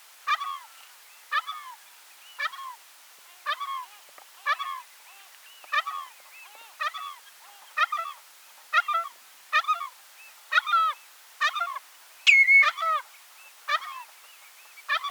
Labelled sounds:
Lesser Black-backed Gull (Larus fuscus)
- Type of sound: flight call
- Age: adult
- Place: Western Region, Iceland
- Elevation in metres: 20
- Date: 2018-07-14 05:00